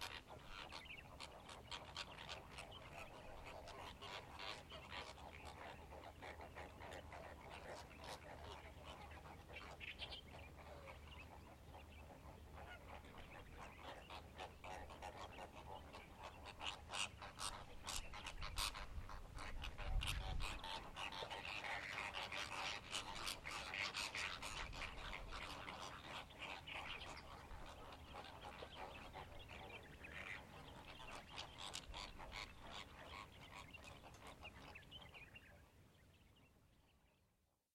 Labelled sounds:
Greater Flamingo (Phoenicopterus roseus)
- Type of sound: call